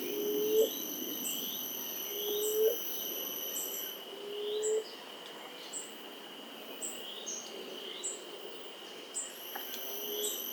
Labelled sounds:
Common Emerald Dove (Chalcophaps indica)
- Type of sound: call
- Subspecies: indica
- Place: Pulau Ubin, Singapore
- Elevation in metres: 50
- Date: 2021-08-07 08:30